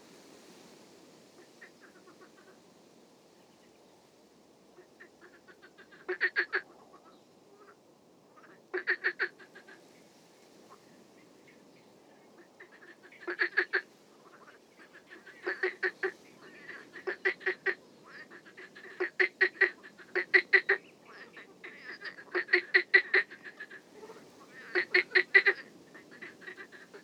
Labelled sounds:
Balkan frog (Pelophylax kurtmuelleri)
- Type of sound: advertisement call